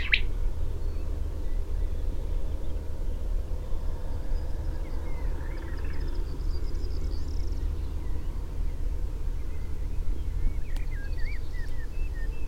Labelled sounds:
Common Quail (Coturnix coturnix)
- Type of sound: call